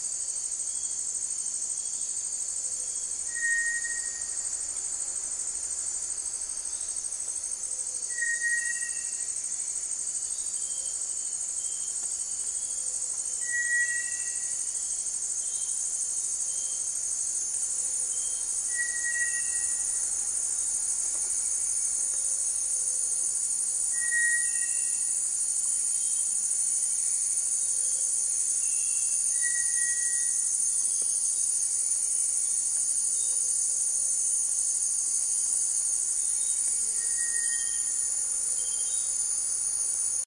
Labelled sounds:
Cinereous Tinamou (Crypturellus cinereus)
- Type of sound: song